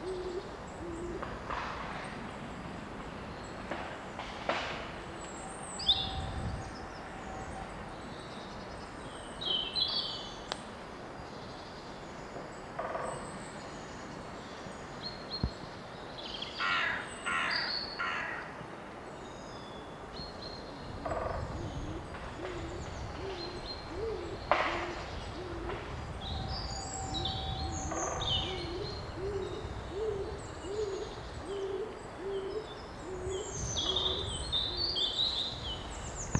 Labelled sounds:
Stock Dove (Columba oenas)
- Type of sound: song